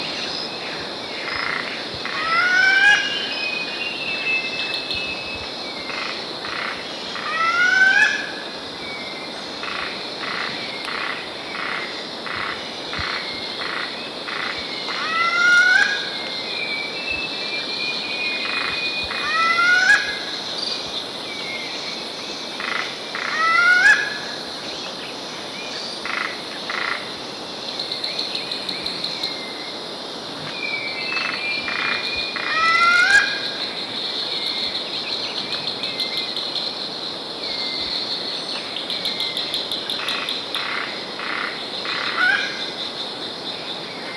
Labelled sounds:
Guianan Toucanet (Selenidera piperivora)
- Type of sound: call, bill-rattling
- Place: Lower escalera, Bolivar 200 -, Venezuela
- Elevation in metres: 1000
- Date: 2002-08-02 06:30